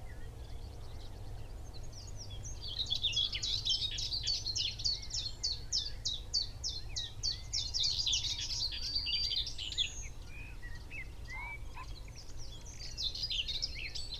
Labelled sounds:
Common Chiffchaff (Phylloscopus collybita)